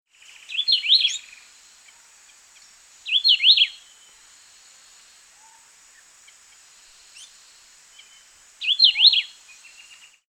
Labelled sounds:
Dusky-capped Greenlet (Pachysylvia hypoxantha)
- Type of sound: song
- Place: ACTS Explornapo, Loreto, Peru
- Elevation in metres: 120
- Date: 2010-07-24 9:00